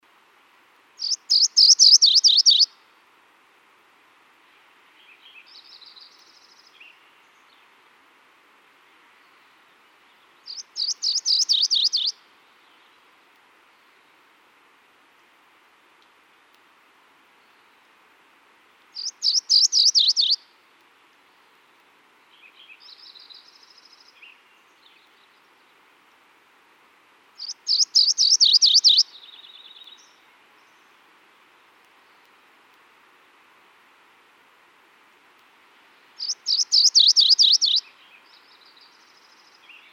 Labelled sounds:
MacGillivray's Warbler (Geothlypis tolmiei)
- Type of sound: song
- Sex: male
- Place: Beartrap Meadow, Tahoe National Forest (near Calpine), Sierra, California, United States
- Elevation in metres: 2100
- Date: 2000-06-17 06:53